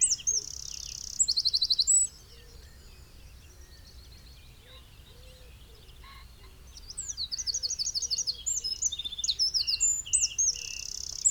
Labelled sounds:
Eurasian Wren (Troglodytes troglodytes)
- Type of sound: song